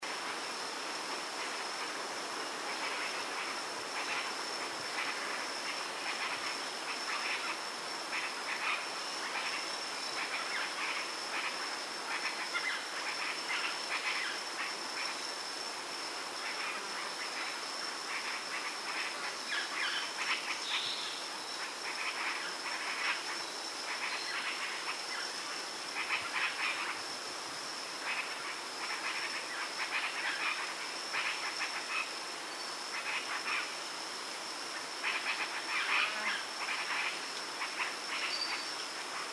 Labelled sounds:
Golden-tailed Parrotlet (Touit surdus)
- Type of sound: call, flight call
- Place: Estação Ecológica de Murici, Murici, Alagoas, Brazil
- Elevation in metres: 580
- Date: 2007-12-10 6:47
- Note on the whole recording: DCB 599-7b